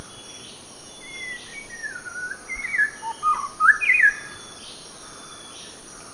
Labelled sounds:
White-crowned Shama (Copsychus stricklandii)
- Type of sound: song
- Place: Danum Valley Field Centre, Sabah, Malaysia
- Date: 2019-09-27 06:17